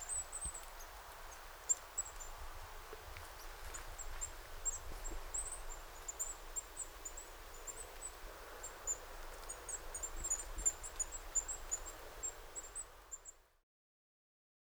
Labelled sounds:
Coal Tit (Periparus ater)
- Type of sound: call